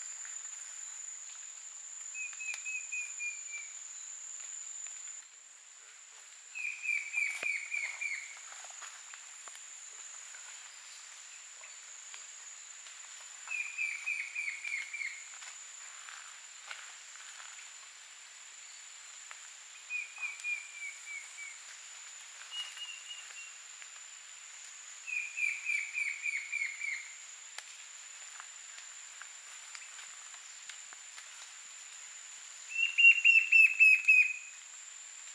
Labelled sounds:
Fringe-backed Fire-eye (Pyriglena atra)
- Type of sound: song